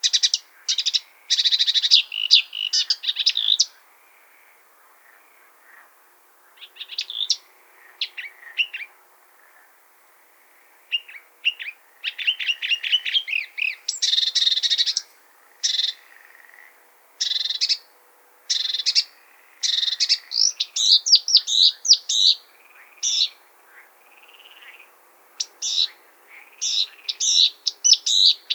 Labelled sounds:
Marsh Warbler (Acrocephalus palustris)